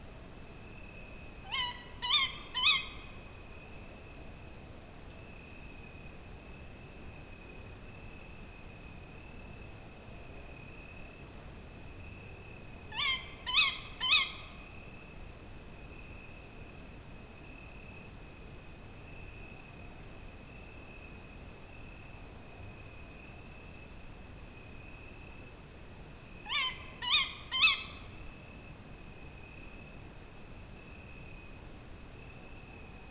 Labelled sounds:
Tawny Owl (Strix aluco)
- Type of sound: alarm call
- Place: Szokolya, Vác District, Pest County, Hungary
- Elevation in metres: 300
- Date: 2014-09-06 20:40